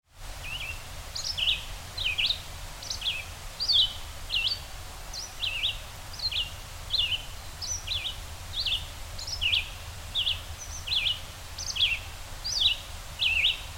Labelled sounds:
Red-eyed Vireo (Vireo olivaceus)
- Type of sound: song
- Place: Cambridge, Hamilton Division, Ontario, Canada
- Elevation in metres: 280
- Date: 2019-07-13 10:00
- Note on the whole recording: Background noise is leaves rustling (quite windy)